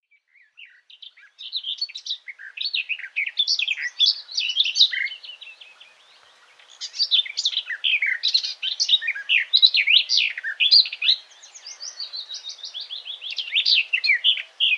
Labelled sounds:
Garden Warbler (Sylvia borin)
- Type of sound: song
- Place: Sinderen, Oude IJsselstreek, Gelderland, Netherlands
- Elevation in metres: 20
- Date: 2019-04-30 07:32